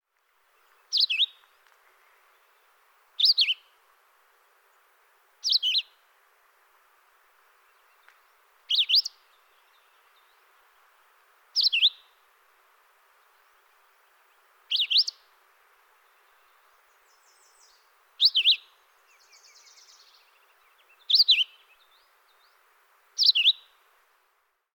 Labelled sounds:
Philadelphia Vireo (Vireo philadelphicus)
- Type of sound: song
- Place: Réserve faunique des Chic-Chocs, PN Gaspésie, Quebec, Canada
- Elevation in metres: 550
- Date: 2007-05-25 11:33